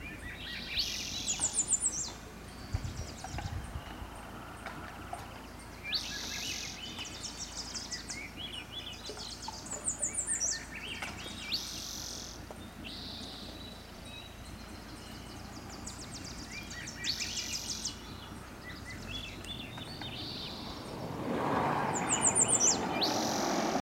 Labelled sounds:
American Redstart (Setophaga ruticilla)
- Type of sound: song
- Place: Davenport, Santa Cruz County, California, United States
- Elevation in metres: 20
- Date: 2015-06-13 07:00
- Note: Weather conditions: fog, Beaufort 0, 57 F. A second-year male singing from riparian forest along Liddell Creek. Sang regularly 20+ times. Singing three times in this recording